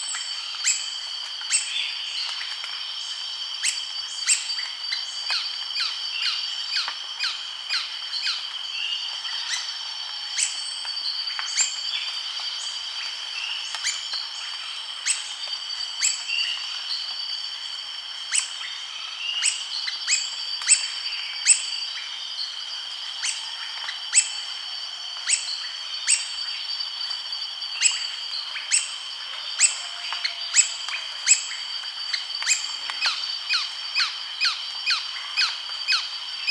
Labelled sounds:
Ochre-bellied Flycatcher (Mionectes oleagineus)
- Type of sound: song